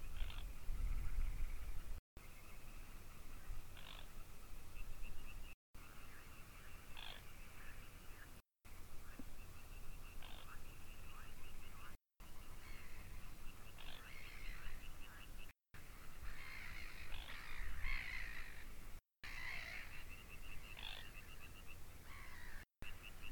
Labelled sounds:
Baillon's Crake (Zapornia pusilla)
- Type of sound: call